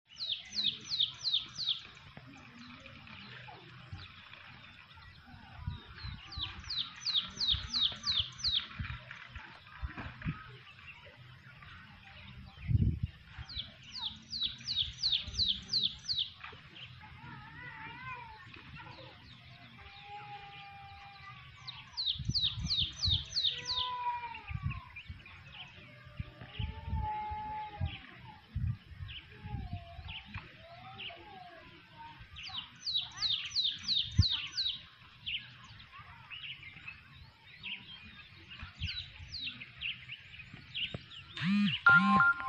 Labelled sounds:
Golden-breasted Bunting (Emberiza flaviventris)
- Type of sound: song
- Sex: male
- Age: adult
- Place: Simanjiro, Manyara Region, Tanzania
- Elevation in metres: 1300
- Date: 2020-11-14 16:43